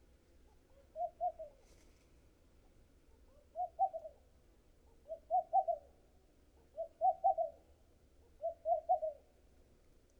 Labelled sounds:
Laughing Dove (Spilopelia senegalensis)
- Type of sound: song
- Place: Dhofar Governorate, Oman
- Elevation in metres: 440
- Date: 2018-11-20 08:53